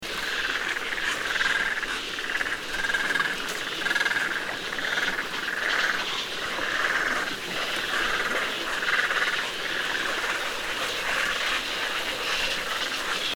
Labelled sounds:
Agami Heron (Agamia agami)
- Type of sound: call
- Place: Cocococha, Explorer's Inn, Madre de Dios, Peru
- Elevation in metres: 150
- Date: 2011-04-10 11:00